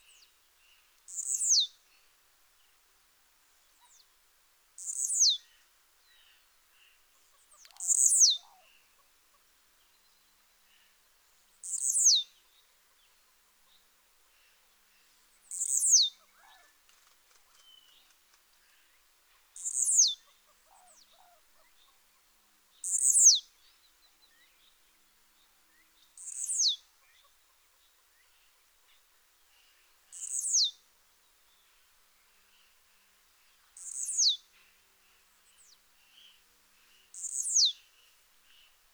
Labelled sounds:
Blue-black Grassquit (Volatinia jacarina)
- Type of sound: song
- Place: San Francisco Ixhuatán, San Francisco Ixhuatán, Oaxaca, Mexico
- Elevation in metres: 10
- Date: 2013-08-04 16:48